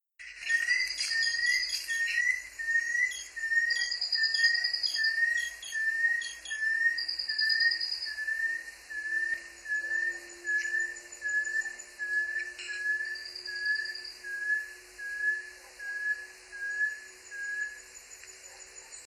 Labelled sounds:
Uniform Crake (Amaurolimnas concolor)
- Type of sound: song
- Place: Estufa 2, Ubatuba, São Paulo, Brazil
- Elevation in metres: 10
- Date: 2016-04-17 17:52
- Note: Indivíduo oculto na densa vegetação da floresta pantanosa de restinga , não sendo visualizado . Registro feito durante uma tentativa de encontrar esta ave em seu poleiro noturno , porém mesmo com todos os esforços , não obtive sucesso . O playback foi utilizado na tentativa de fazê-la vocalizar , mas ela não respondeu mais . Já estava no início da noite e ficou impossível localizar algo dentro da mata